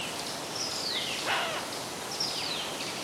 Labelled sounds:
Cooper's Hawk (Accipiter cooperii)
- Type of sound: call
- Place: Floripondio road, Volcan de Nieve, Jalisco 2400 -, Mexico
- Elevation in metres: 2600
- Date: 2002-03-24 18:00